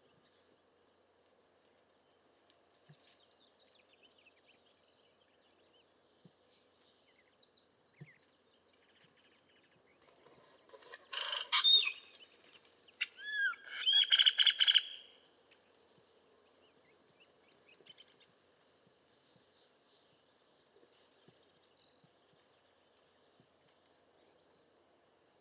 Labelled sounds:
Great-tailed Grackle (Quiscalus mexicanus)